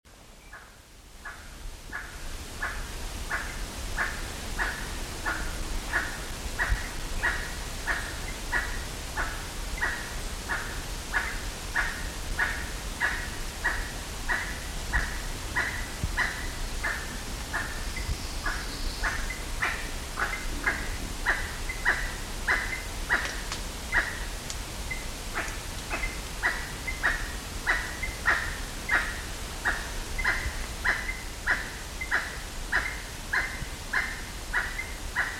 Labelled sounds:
White-throated Toucanet (Aulacorhynchus albivitta)
- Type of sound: song
- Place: Área La Ceja/Toche, Colombia
- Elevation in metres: 2800
- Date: 1998-06-18